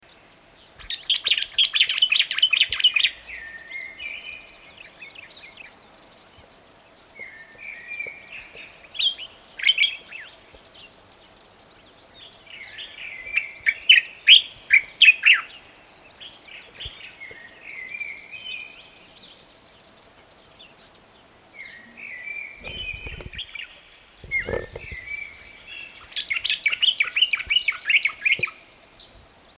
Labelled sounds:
Common Bulbul (Pycnonotus barbatus)
- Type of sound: call?
- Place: Tafraoute, Anti-Atlas, Morocco
- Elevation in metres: 1050
- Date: 2009-02-17 09:00